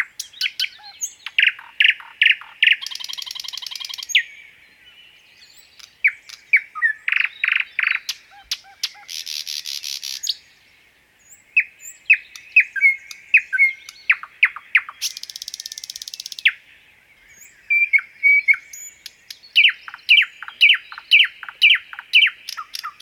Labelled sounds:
Thrush Nightingale (Luscinia luscinia)
- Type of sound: song